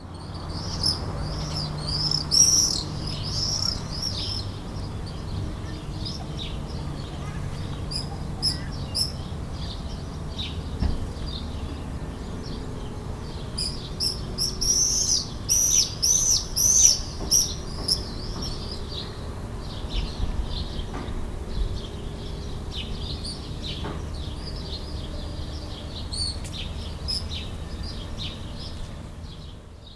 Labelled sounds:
Common Swift (Apus apus)
- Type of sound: call
- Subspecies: apus
- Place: Farges, Ain, France
- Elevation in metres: 500
- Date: 2013-07-13 08:30